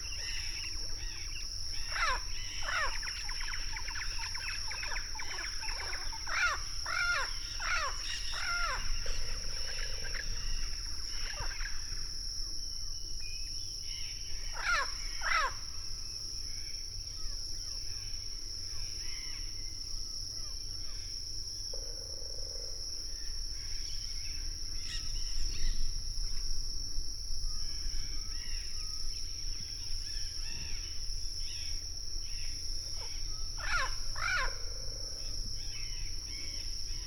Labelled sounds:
Lineated Woodpecker (Dryocopus lineatus)
- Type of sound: drumming